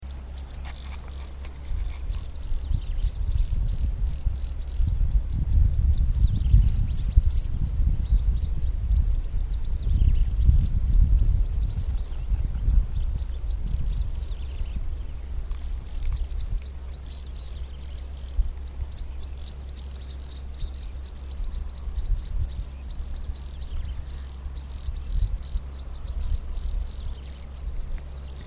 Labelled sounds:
Black-chested Prinia (Prinia flavicans)
- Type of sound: call
- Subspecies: nubilosa
- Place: Elandsvlei, Gauteng Province, South Africa
- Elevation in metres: 1650
- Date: 2011-04-03 06:00